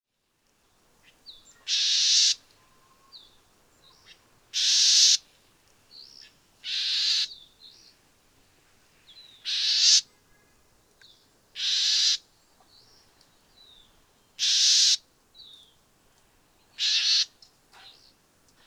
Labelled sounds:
Blyth's Reed Warbler (Acrocephalus dumetorum)